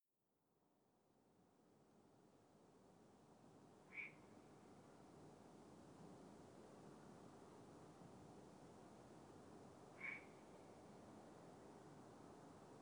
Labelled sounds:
Grey Heron (Ardea cinerea)
- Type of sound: flight call
- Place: Arnhem, Arnhem, Gelderland, Netherlands
- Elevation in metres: 10
- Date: 2018-04-11 03:10